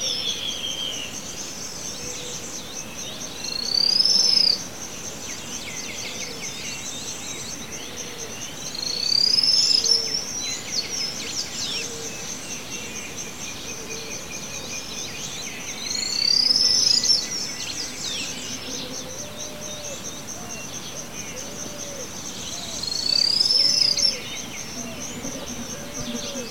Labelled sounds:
Plain Inezia (Inezia inornata)
- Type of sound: song